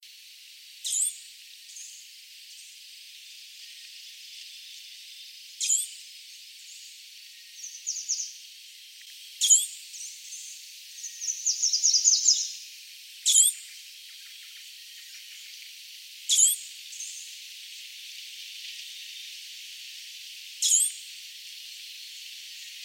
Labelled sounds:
Swallow Tanager (Tersina viridis)
- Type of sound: call
- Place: Quebrada Mishquiyacu, Moyobamba, San Martin, Peru
- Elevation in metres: 1400
- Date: 2015-06-25 09:30